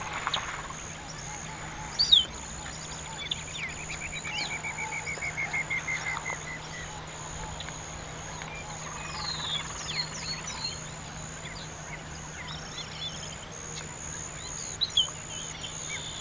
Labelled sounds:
Rusty-flanked Crake (Laterallus levraudi)